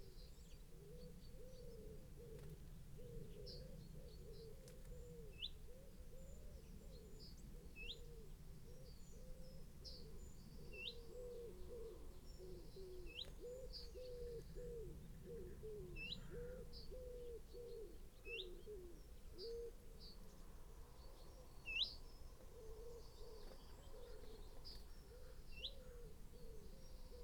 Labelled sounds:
Willow Warbler (Phylloscopus trochilus)
- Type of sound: call